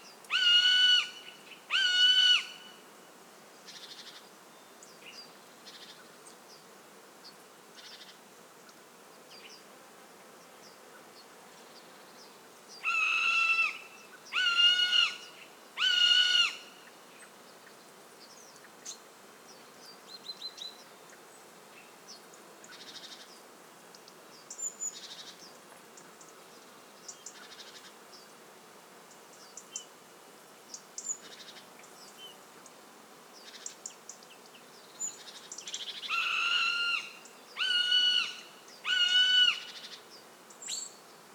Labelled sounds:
Common Buzzard (Buteo buteo)
- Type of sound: begging call